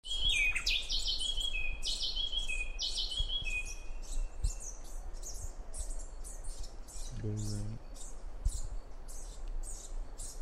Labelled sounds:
Bay Wren (Cantorchilus nigricapillus)
- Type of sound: song
- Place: Mindo, Pichincha, Ecuador
- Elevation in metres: 1500
- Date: 2006-06-11 7:00